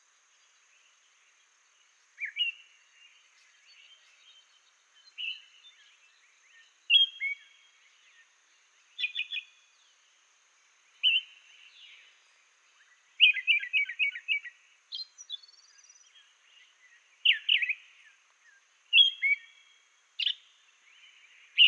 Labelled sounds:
Black Thrush (Turdus infuscatus)
- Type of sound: song